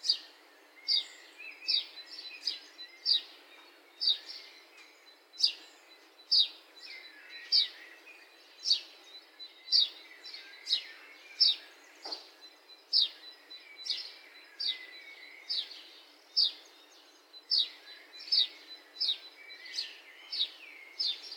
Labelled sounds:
House Sparrow (Passer domesticus)